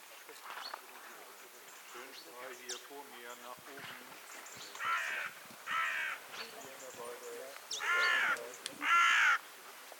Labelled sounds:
Pallas's Leaf Warbler (Phylloscopus proregulus)
- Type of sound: call
- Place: Düne-Grillteich, Helgoland, Schleswig-Holstein, Germany
- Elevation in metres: 0
- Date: 2022-10-31 13:40